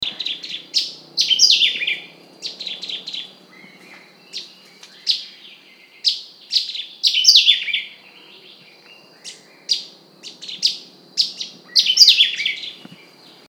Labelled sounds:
Russet-capped Tesia (Tesia everetti)
- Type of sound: song
- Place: FLores: near Puarlolo Telecom Station, Indonesia
- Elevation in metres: 950
- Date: 2012-08-13 08:30